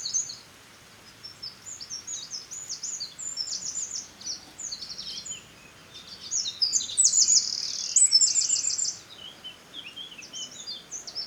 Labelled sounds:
Eurasian Wren (Troglodytes troglodytes)
- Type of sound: song